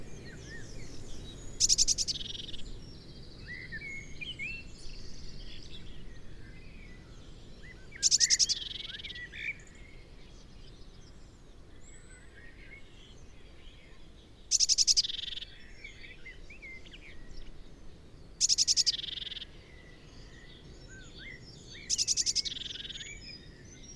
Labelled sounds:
Eurasian Blue Tit (Cyanistes caeruleus)
- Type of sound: song
- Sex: male
- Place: Ryedale District (near Helperthorpe), North Yorkshire, England, United Kingdom
- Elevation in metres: 80
- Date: 2015-05-11 04:49